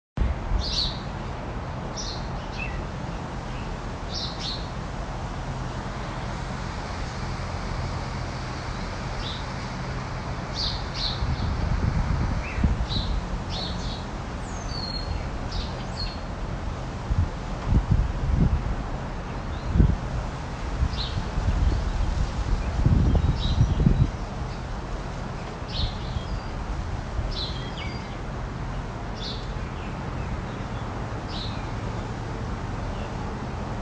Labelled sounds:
House Sparrow (Passer domesticus)
- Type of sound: call
- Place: Austin St, Houston, Harris County, Texas, United States
- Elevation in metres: 10
- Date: 2020-09-11 08:20